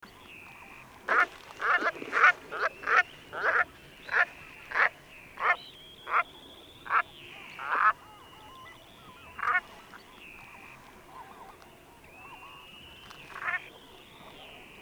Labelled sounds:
Brant Goose (Branta bernicla)
- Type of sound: call
- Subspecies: nigricans
- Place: Ikroavik Lake, Barrow, North Slope Borough, Alaska, United States
- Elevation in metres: 10
- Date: 2013-06-11 23:50
- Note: natural vocalizations; calls from a pair of birds flying overhead